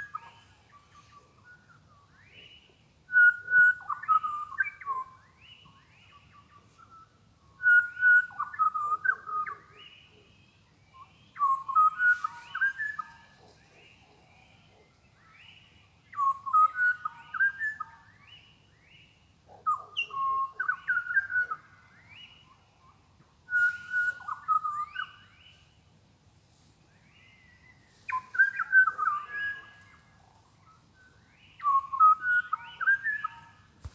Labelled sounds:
Pied Butcherbird (Cracticus nigrogularis)
- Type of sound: dawn song